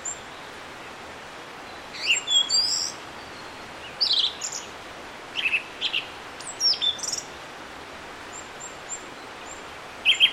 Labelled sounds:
Song Thrush (Turdus philomelos)
- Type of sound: song